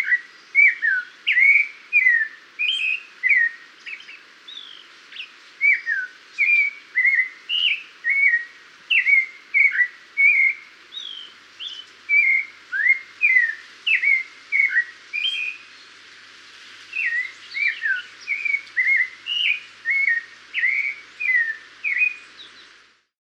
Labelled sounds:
Pale-vented Thrush (Turdus obsoletus)
- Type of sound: song